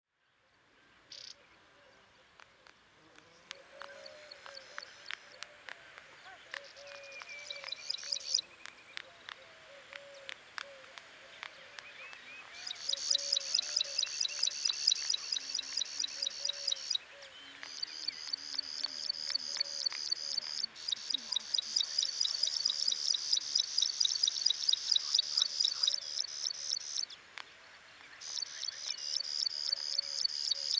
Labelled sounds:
Delicate Prinia (Prinia lepida)
- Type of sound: song
- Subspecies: lepida
- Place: Ali Zaghifar, Dezful Khuzestan Province, Iran
- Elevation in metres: 140
- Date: 2017-04-13 10:41